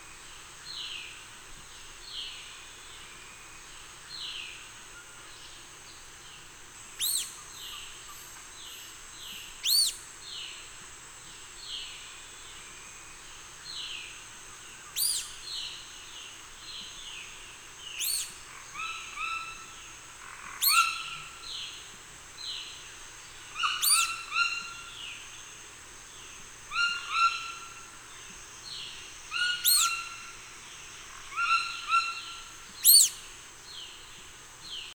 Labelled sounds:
Orange-eyed Flatbill (Tolmomyias traylori)
- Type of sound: call